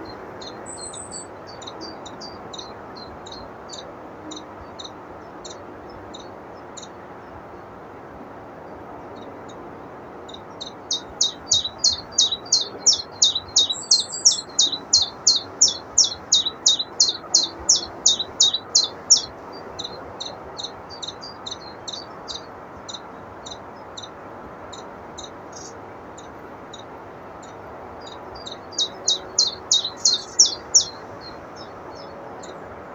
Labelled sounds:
Common Chiffchaff (Phylloscopus collybita)
- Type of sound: song